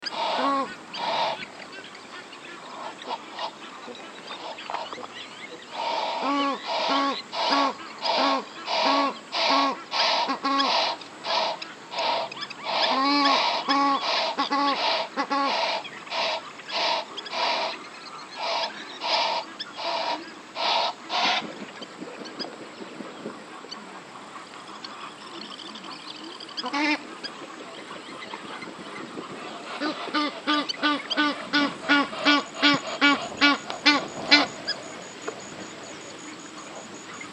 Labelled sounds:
Egyptian Goose (Alopochen aegyptiaca)
- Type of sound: call
- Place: Lake Manyara National Park, road loop to lake, Babati, Arusha, Tanzania
- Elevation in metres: 950
- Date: 2017-11-01 15:09